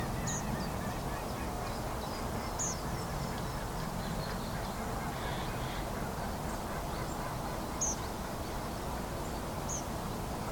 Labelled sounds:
Tree Pipit (Anthus trivialis)
- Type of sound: flight call
- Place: bernissart, Belgium
- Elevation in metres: 20
- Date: 2020-09-09 07:00